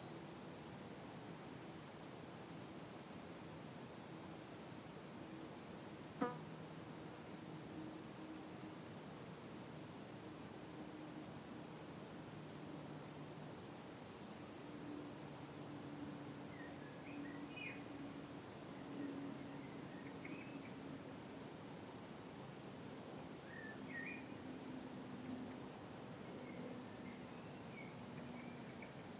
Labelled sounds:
Eurasian Golden Oriole (Oriolus oriolus)
- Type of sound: song